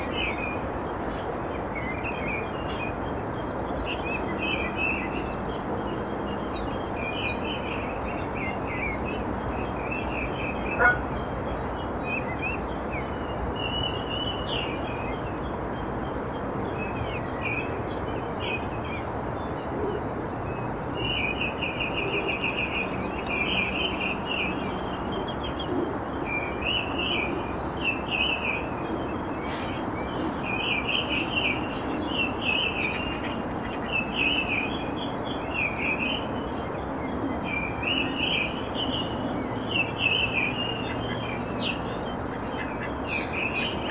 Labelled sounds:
Canada Goose (Branta canadensis)
- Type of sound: call